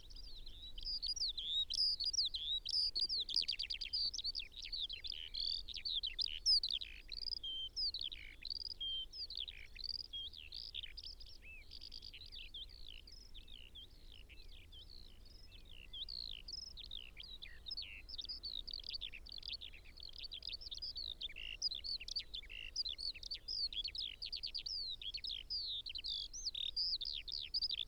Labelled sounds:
Eurasian Skylark (Alauda arvensis)
- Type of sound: song
- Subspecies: arvensis
- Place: Ryedale District (near Helperthorpe), North Yorkshire, England, United Kingdom
- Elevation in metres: 80
- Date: 2023-06-27 06:37